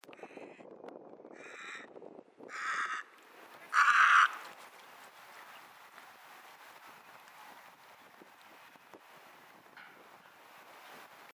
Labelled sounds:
Little Egret (Egretta garzetta)
- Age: adult
- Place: Faro, City, Portugal
- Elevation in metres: 10
- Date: 2021-10-28 15:14
- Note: Near small jetty in Faro City